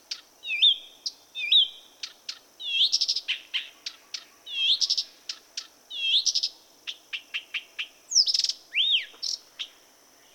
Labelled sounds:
Blyth's Reed Warbler (Acrocephalus dumetorum)